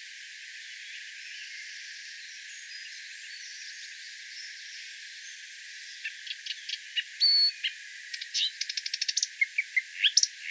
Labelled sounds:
Marsh Warbler (Acrocephalus palustris)